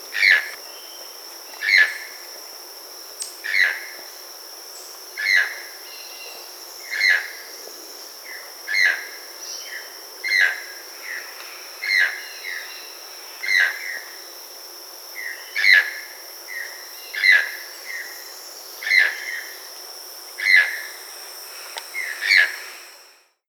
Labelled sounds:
Channel-billed Toucan (Ramphastos vitellinus)
- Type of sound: song
- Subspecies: culminatus
- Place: Napo: V.Sumaco: 1 km S "Wild Sumaco Lodge", Ecuador
- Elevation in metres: 1500
- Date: 2017-10-19 17:00